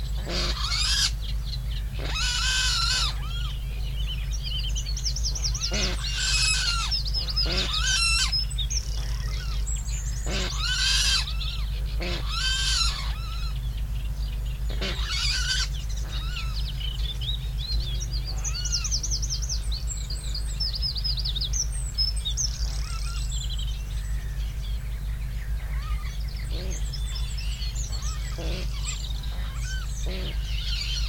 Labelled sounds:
Water Rail (Rallus aquaticus)
- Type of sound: call